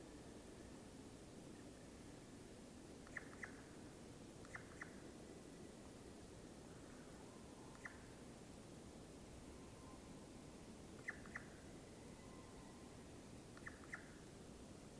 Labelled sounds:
Spotted Nutcracker (Nucifraga caryocatactes)
- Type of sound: call
- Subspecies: caryocatactes
- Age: adult
- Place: Elkšņi, Elkšņu pagasts, Viesīte Municipality, Latvia
- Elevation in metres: 100
- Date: 2021-03-06 09:19